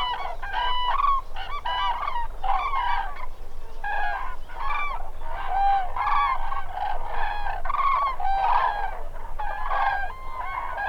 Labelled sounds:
Common Crane (Grus grus)
- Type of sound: call